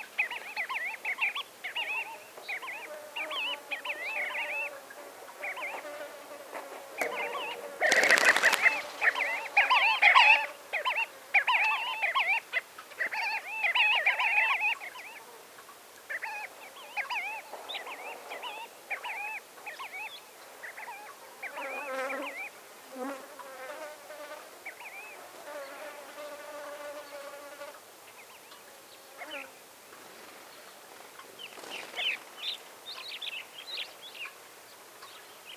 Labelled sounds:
Namaqua Sandgrouse (Pterocles namaqua)
- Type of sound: call